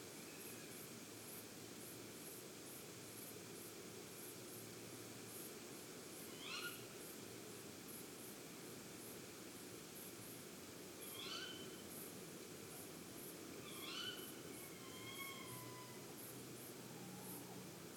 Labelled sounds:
Tawny Owl (Strix aluco)
- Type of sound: call